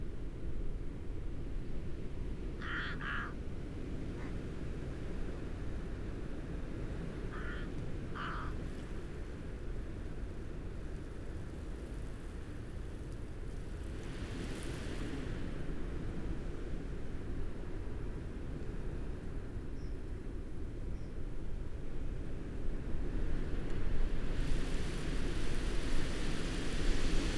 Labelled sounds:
Rook (Corvus frugilegus)
- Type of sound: call, flight call
- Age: adult
- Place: Ryedale District (near Helperthorpe), North Yorkshire, England, United Kingdom
- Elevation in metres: 80
- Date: 2020-02-04 06:49
- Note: Rook call ... parabolic ... not filtered ... background noise